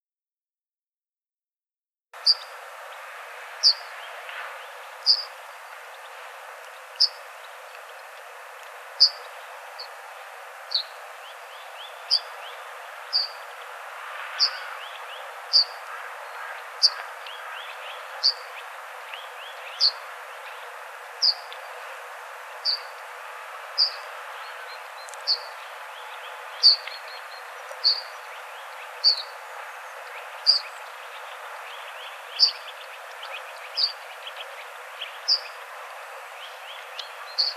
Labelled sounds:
Yellowhammer (Emberiza citrinella)
- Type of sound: call